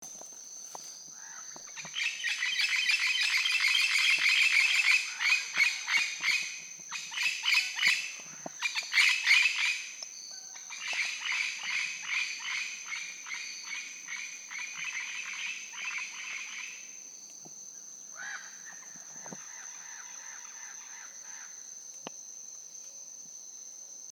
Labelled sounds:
Orange-winged Amazon (Amazona amazonica)
- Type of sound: call
- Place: Porto Seguro, Bahia, Brazil
- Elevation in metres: 80
- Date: 2013-10-20 07:00
- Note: FCF01038 - Fonoteca Casa da Floresta